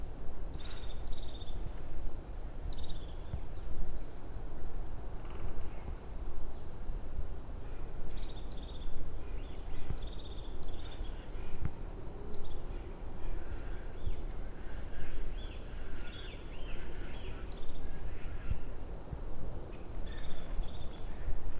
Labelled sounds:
European Crested Tit (Lophophanes cristatus)
- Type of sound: song
- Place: Region Hannover (near Uetze), Niedersachsen, Germany
- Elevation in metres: 60
- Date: 2021-02-19 14:00